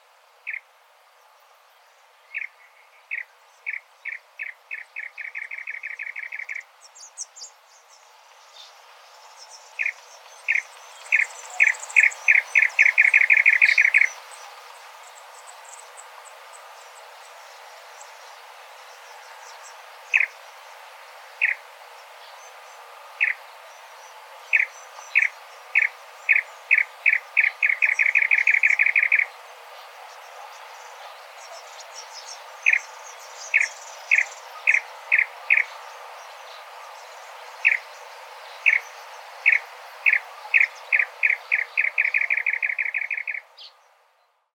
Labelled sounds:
Little Rush Warbler (Bradypterus baboecala)
- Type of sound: song